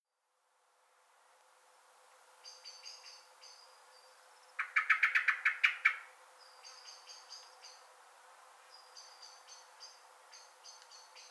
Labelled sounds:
Common Blackbird (Turdus merula)
- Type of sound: alarm call
- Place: Arnhem, Arnhem, Gelderland, Netherlands
- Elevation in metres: 40
- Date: 2016-10-03 08:09
- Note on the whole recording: (very) Loud and Clear. Two birds alarming